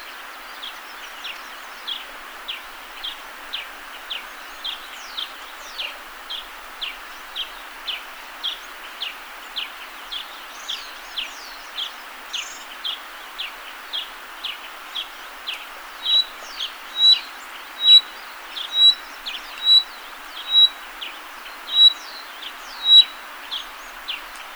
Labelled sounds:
Pygmy Batis (Batis perkeo)
- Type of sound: song